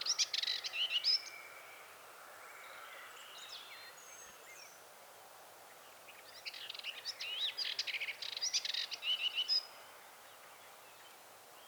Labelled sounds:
Sardinian Warbler (Curruca melanocephala)
- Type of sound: song